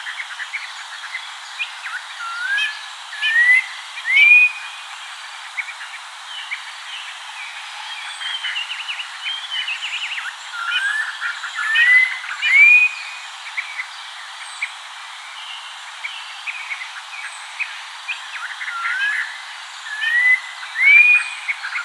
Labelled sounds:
Tanzanian Illadopsis (Illadopsis distans)
- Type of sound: call, song
- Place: Mafuta_to_Ubiri_Village_muddy_forest_road_artifical_halfway_point_South_Ukingu_(aka_Nguru)_Tanzania_(600-740m), Tanzania
- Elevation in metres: 650
- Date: 2021-09-06 06:23